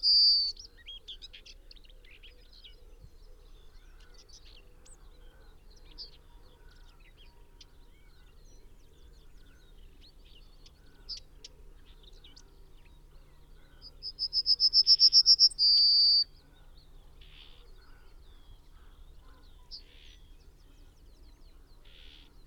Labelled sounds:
Yellowhammer (Emberiza citrinella)
- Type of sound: song